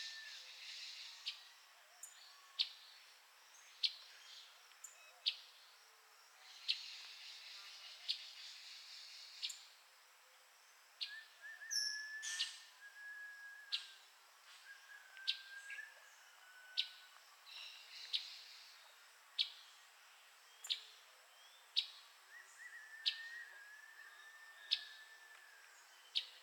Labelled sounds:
Western Striolated Puffbird (Nystalus obamai)
- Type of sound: call